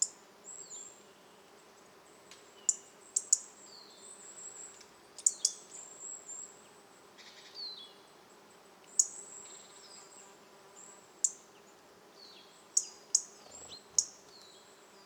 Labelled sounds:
European Robin (Erithacus rubecula)
- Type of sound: call